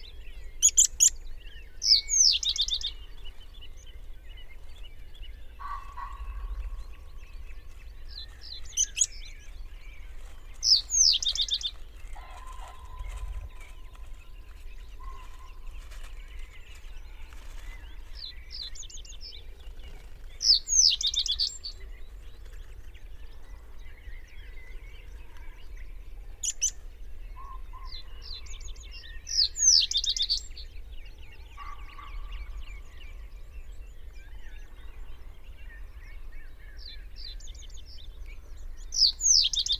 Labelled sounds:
Common Reed Bunting (Emberiza schoeniclus)
- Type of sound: song